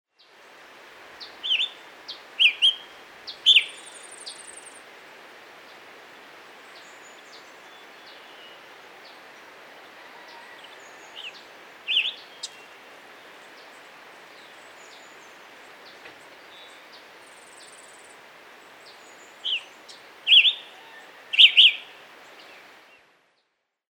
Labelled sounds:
Flame-colored Tanager (Piranga bidentata)
- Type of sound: song
- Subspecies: citrea
- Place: Savegre Mountain Lodge, Savegre Valley, San José, Costa Rica
- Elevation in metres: 2225
- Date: 2010-03-25 05:54
- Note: A few hesitant song phrases from an adult male